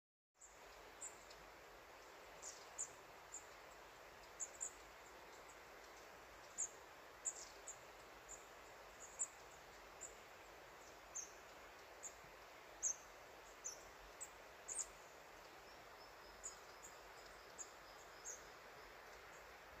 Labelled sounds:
Long-tailed Tit (Aegithalos caudatus)
- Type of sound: alarm call
- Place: San Giovanni in Fiore, Provincia di Cosenza, Calabria, Italy
- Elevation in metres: 1300
- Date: 2019-12-17 14:30